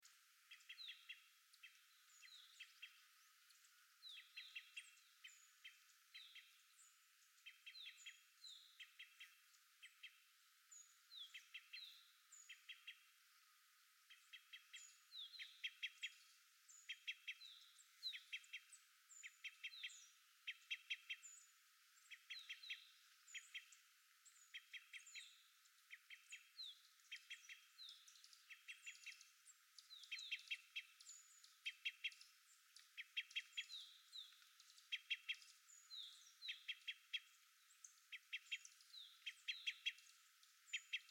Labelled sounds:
Red Crossbill (Loxia curvirostra)
- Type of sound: call
- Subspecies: stricklandi
- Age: adult
- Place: Cañada de León, Santa Catarina Ixtepeji, Oaxaca, Mexico
- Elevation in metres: 2900
- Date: 2021-12-20 12:00